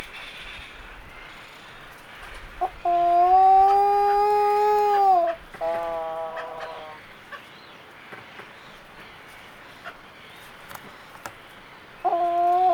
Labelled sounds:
Wedge-tailed Shearwater (Ardenna pacifica)
- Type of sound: begging call, call, song
- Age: adult
- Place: Lady Eliott Island Airstrip (near Bogie), Gladstone Regional, Queensland, Australia
- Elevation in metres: 0
- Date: 2019-11-25 20:15
- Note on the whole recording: bird on the ground of the cabin near a burrow